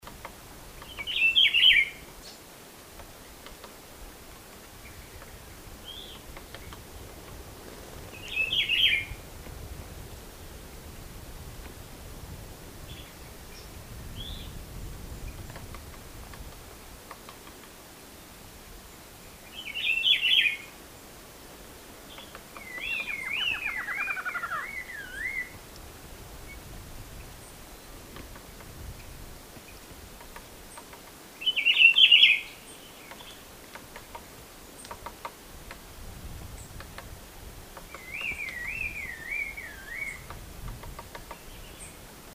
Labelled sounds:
Rufous-browed Peppershrike (Cyclarhis gujanensis)
- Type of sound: canto 1 e 2
- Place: Reservas legais/Brandão, Cuite-PB, Paraíba, Brazil
- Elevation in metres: 450
- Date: 2014-04-25 06:30